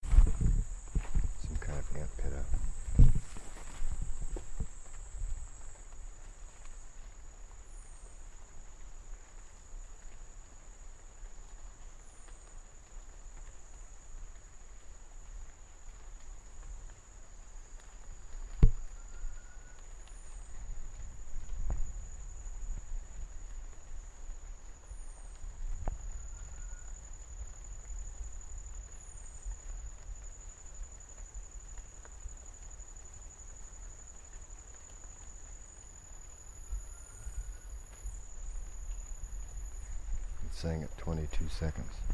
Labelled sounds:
Thicket Antpitta (Hylopezus dives)
- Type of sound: song
- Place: agua clara, Buenaventura, Valle del Cauca, Colombia
- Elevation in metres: 150
- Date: 2018-07-20 08:00